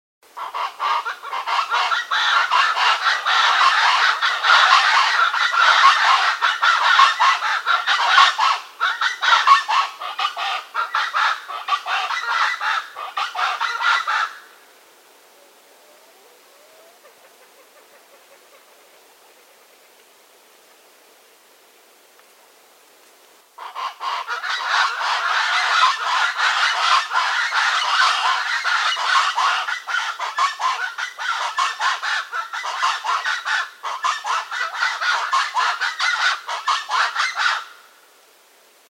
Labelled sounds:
Rufous-headed Chachalaca (Ortalis erythroptera)
- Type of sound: song
- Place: Sozoranga, Loja, Ecuador
- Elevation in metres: 1600
- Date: 2001-09-29 09:00
- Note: At least two individuals